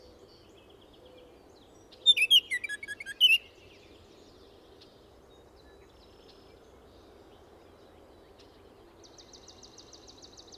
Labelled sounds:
Baltimore Oriole (Icterus galbula)
- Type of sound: song
- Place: Centre Wellington (near Ariss), Wellington County, Ontario, Canada
- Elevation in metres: 340
- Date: 2021-06-02 07:30